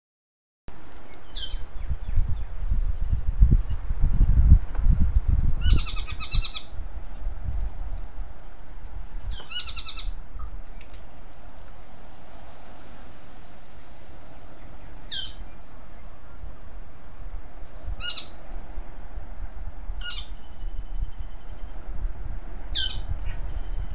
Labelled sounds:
North Island Saddleback (Philesturnus rufusater)
- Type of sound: call
- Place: Waikanae, Kapiti Coast District, Wellington, New Zealand
- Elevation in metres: 50
- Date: 2015-12-05 12:30